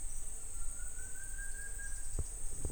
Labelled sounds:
Thicket Antpitta (Hylopezus dives)
- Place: Buenaventura, Valle del Cauca, Colombia
- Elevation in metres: 90
- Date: 2022-12-29 15:00